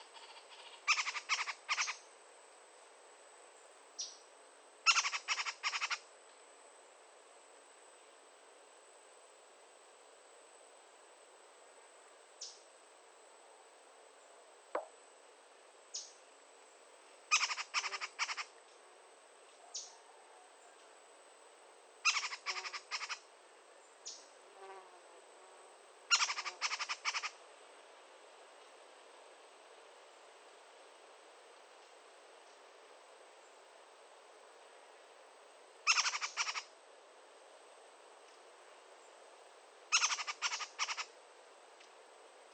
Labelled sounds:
Yucatan Woodpecker (Melanerpes pygmaeus)
- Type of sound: call
- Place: San Miguel, Cozumel, Quintana Roo, Mexico
- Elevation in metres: 10
- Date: 2016-08-11 16:00